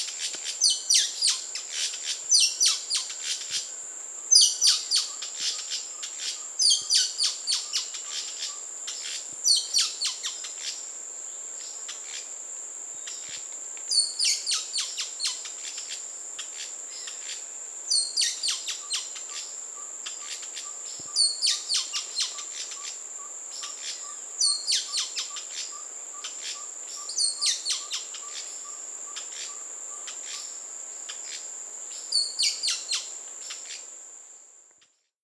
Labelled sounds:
Green-and-rufous Kingfisher (Chloroceryle inda)
- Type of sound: call, song
- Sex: female
- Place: Reserva Natural Palmarí, Rio Javarí, AM, Brazil
- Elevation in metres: 80
- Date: 2020-10-16 09:00